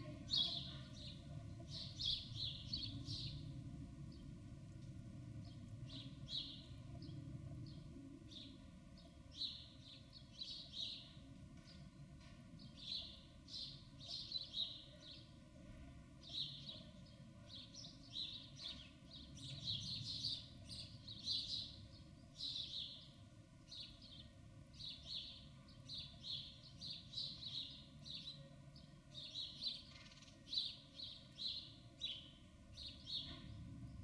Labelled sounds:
House Sparrow (Passer domesticus)